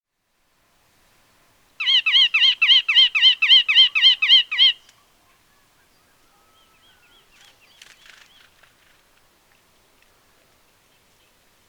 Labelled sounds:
Algerian Nuthatch (Sitta ledanti)
- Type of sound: song
- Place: Djimla, Jijel Province, Algeria
- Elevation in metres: 550
- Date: 2018-12-20 10:00
- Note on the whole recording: Songs from the same individual as in XC454877. Individual #4 recorded that morning